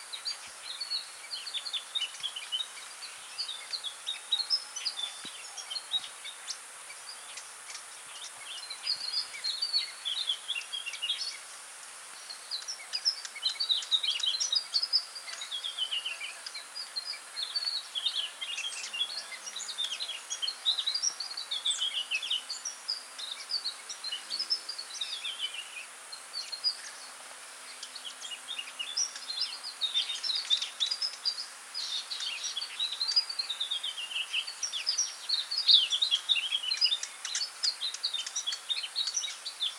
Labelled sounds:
Olive Sunbird (Cyanomitra olivacea)
- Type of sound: song